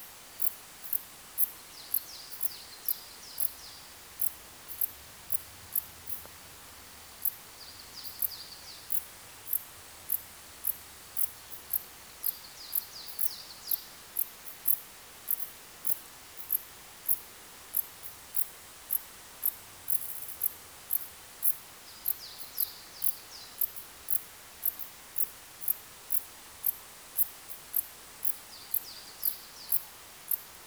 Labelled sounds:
Dark Bush-cricket (Pholidoptera griseoaptera)